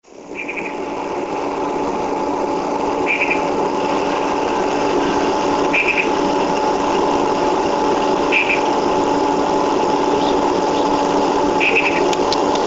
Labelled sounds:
Cape Robin-Chat (Cossypha caffra)
- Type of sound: call
- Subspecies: caffra
- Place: Ceres, Western Cape, South Africa
- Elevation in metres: 1100
- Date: 2008-01-17
- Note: Made with a dictaphone so not a great recording